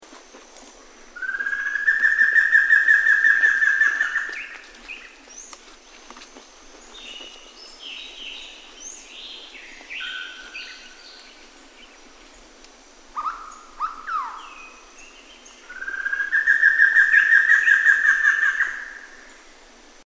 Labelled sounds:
Giant Antshrike (Batara cinerea)
- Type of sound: song
- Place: São Paulo/SP Serra do Mar State Park (Curucutu), Brazil
- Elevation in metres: 800
- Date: 2017-10-06 17:00
- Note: Serra do Mar State Park (Curucutu)